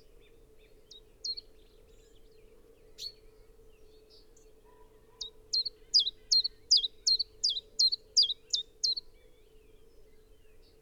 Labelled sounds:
Common Chiffchaff (Phylloscopus collybita)
- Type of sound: song